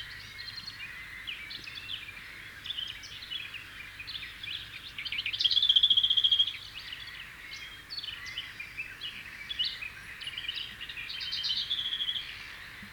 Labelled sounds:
Lesser Whitethroat (Curruca curruca)
- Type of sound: song